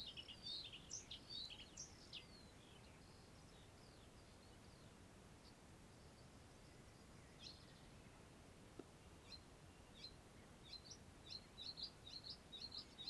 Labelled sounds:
Bluethroat (Luscinia svecica)
- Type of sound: song